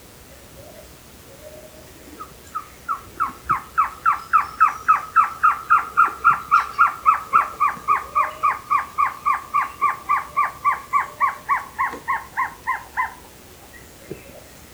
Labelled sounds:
Surucua Trogon (Trogon surrucura)
- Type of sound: song
- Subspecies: aurantius
- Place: Estrada Caminho do Inperador (Rebio Tinguá), Duque de Caxias, Rio de Janeiro, Brazil
- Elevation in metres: 900
- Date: 2021-07-13 09:10